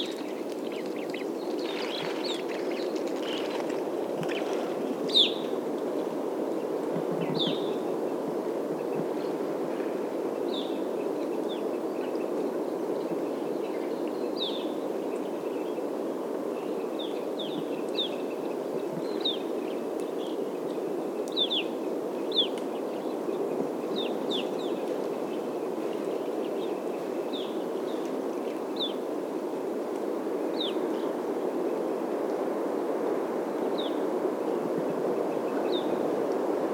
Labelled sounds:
Evening Grosbeak (Hesperiphona vespertina)